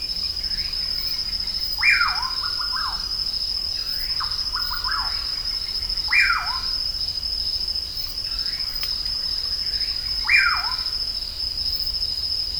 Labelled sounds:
Pauraque (Nyctidromus albicollis)
- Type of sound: song